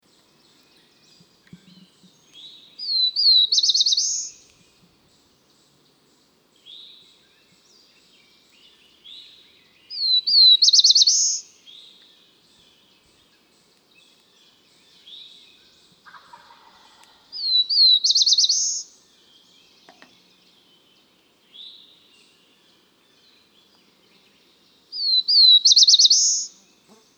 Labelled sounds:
Black-throated Blue Warbler (Setophaga caerulescens)
- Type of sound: song
- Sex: male
- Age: adult
- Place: Lancy Brook Wetlands Brookline / Mason, Hillsborough County, New Hampshire, United States
- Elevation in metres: 110
- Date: 2020-05-23 09:00